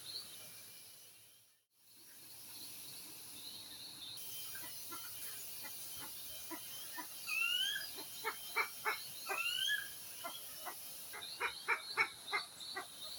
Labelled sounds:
Boat-billed Heron (Cochlearius cochlearius)
- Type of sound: song